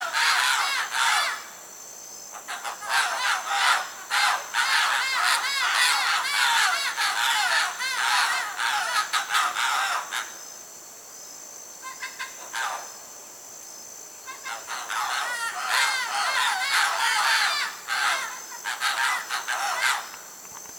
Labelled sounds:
Red-throated Caracara (Ibycter americanus)
- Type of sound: call
- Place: San José de Payamino, Loreto, Orellana, Ecuador
- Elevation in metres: 300
- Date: 2019-03-21 15:00